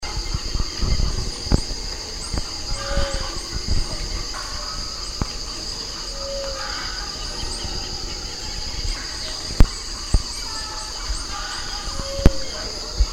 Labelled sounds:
Grey-fronted Dove (Leptotila rufaxilla)
- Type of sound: song
- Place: San Jose de Guaviare - Departamento del Guaviare, Colombia
- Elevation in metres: 50
- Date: 2012-06-26 06:44